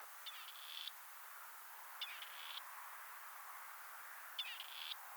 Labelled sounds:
Grey Partridge (Perdix perdix)
- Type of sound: call, song
- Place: Megen, Oss, Noord-Brabant, Netherlands
- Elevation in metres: 10
- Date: 2020-05-07 23:15